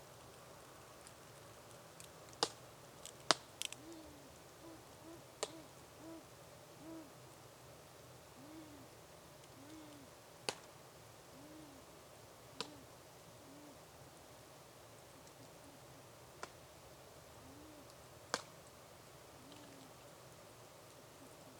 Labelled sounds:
Long-eared Owl (Asio otus)
- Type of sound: nocturnal flight call
- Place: Chassey, Côte-d'Or, Bourgogne-Franche-Comté, France
- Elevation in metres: 320
- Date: 2023-04-08 22:08